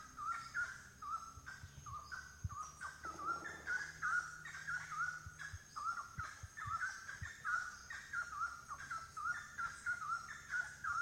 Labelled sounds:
Brown Wood Rail (Aramides wolfi)